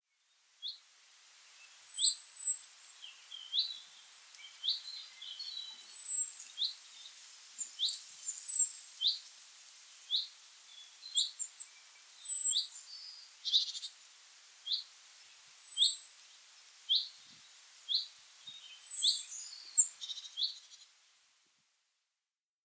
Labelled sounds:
Common Chaffinch (Fringilla coelebs)
- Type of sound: call
- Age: adult
- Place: Arrondissement de Bernay (near Pont-Audemer), Eure, Normandie, France
- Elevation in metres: 80
- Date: 2023-03-31 20:49